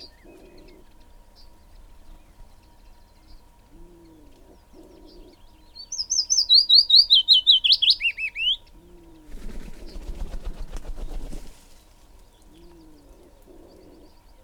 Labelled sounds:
Willow Warbler (Phylloscopus trochilus)
- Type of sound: song